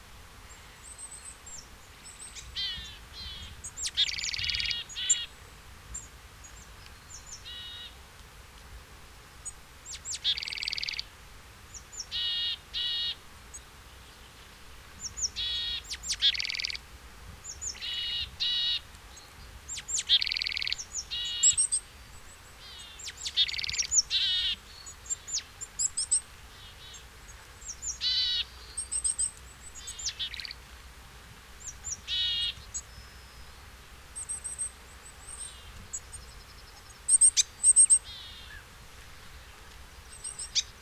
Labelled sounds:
Willow Tit (Poecile montanus)
- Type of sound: alarm call